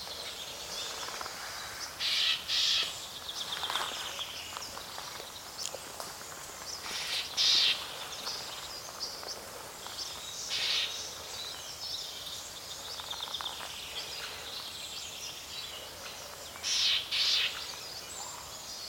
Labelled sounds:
Algerian Nuthatch (Sitta ledanti)
- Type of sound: call